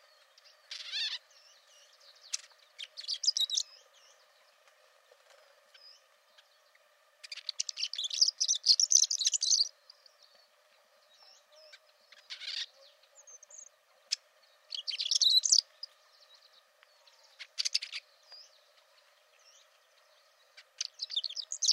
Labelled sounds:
Cinnamon-breasted Bunting (Emberiza tahapisi)